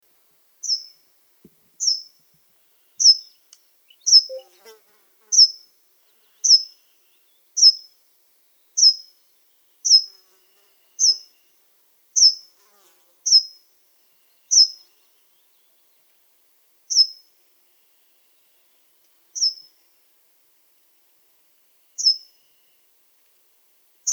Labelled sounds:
Brambling (Fringilla montifringilla)
- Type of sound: call
- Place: Folldal, Hedmark, Norway
- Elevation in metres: 900
- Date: 2013-06-18 14:00